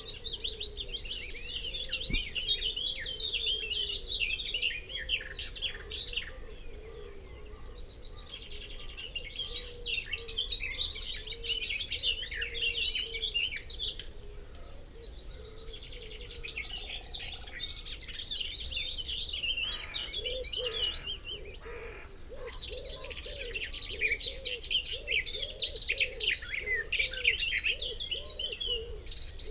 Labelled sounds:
Garden Warbler (Sylvia borin)
- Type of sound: song